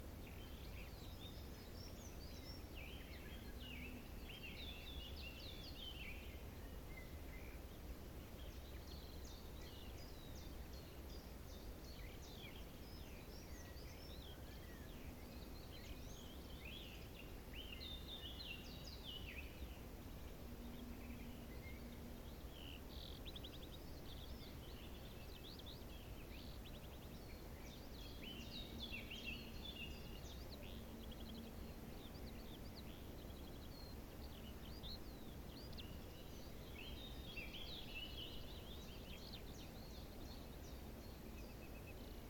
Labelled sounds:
Eurasian Blackcap (Sylvia atricapilla)
- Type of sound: call, song
- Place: Altmarkkreis Salzwedel (near Klötze), Sachsen-Anhalt, Germany
- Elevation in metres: 60
- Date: 2021-04-12 18:09